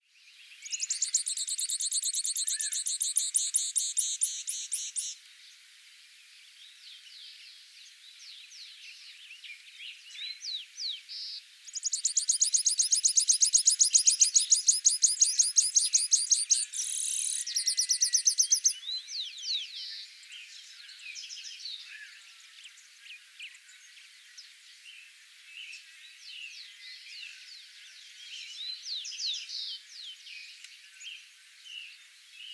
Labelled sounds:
Grassland Yellow Finch (Sicalis luteola)
- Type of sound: song
- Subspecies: luteiventris
- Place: Quebrada Carmelo Soria -- Canal El Carmen, Santiago, Región Metropolitana, Chile
- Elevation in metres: 600
- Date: 2017-10-21 08:30
- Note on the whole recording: Male doing displays meanwhile flew down to a perch